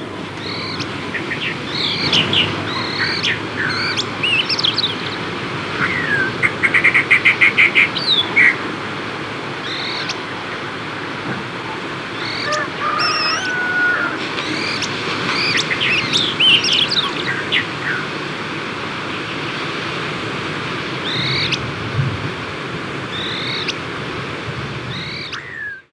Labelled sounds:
Baird's Flycatcher (Myiodynastes bairdii)
- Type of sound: dawn song